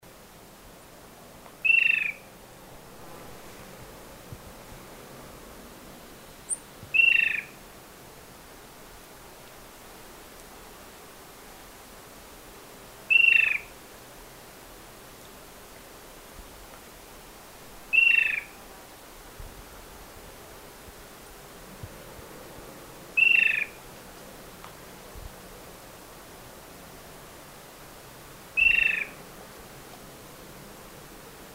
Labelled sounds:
Perija Antpitta (Grallaria saltuensis)
- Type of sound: call
- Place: Cesar. Manaure, Serranía de Perijá, Páramo de Sabana Rubia, Colombia
- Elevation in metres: 3000
- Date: 2015-03-31 08:30